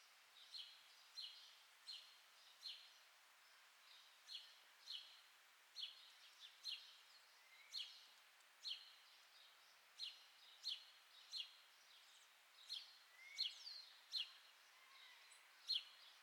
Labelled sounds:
House Sparrow (Passer domesticus)
- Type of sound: call
- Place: Pittsburgh, Allegheny County, Pennsylvania, United States
- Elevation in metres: 320
- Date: 2020-05-02 12:30